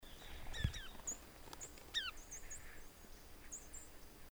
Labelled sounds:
Rufous-crowned Sparrow (Aimophila ruficeps)
- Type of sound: call
- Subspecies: scottii
- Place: Silver Creek, Cave Creek Canyon, Cochise County, Arizona, United States
- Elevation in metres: 1500
- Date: 2010-10-26 07:53